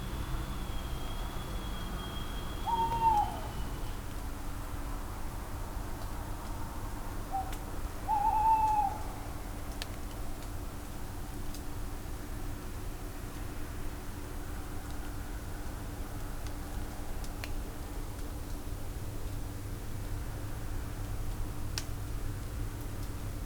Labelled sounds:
Tawny Owl (Strix aluco)
- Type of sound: call
- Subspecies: aluco
- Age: adult
- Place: Ryedale District, (near Helperthorpe), North Yorkshire, England, United Kingdom
- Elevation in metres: 90
- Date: 2020-11-20 17:04
- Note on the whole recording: Tawny owl call ... dpa 4060s on clothes pegs clipped to bag in crook of tree to Zoom F6 ... taken from extended recording ... background noise from ... traffic ... working farm ... central heating ... rain